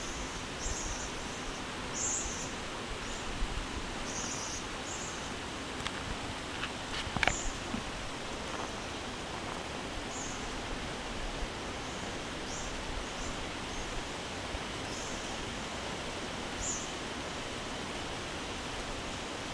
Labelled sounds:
Ultramarine Lorikeet (Vini ultramarina)
- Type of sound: call